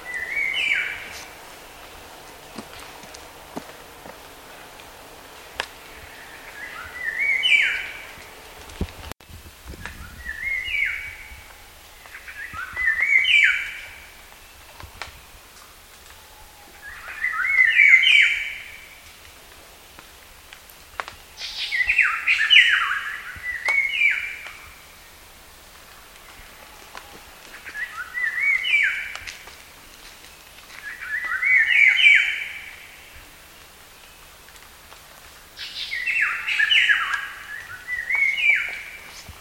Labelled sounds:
Malia (Malia grata)
- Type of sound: call